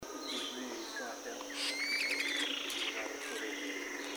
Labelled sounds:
Venezuelan Flycatcher (Myiarchus venezuelensis)
- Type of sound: call
- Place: Cotumbo road, Aragua, Venezuela
- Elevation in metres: 60
- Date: 2008-01-31 08:30
- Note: Call as it chased a Tityra inquisitor in the top of a Gumbo-Limbo